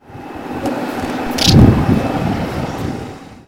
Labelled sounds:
Siberian House Martin (Delichon lagopodum)
- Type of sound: call
- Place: Khatanga city, Russian Federation
- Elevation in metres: 30
- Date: 2015-07-11 11:00
- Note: Adult by nest